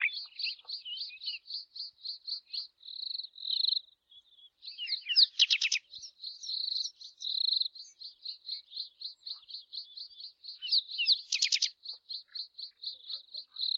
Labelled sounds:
Rattling Cisticola (Cisticola chiniana)
- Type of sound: song
- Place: Klerksdorp, Southern DC, North West, South Africa
- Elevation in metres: 1300
- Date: 2014-01-01 16:00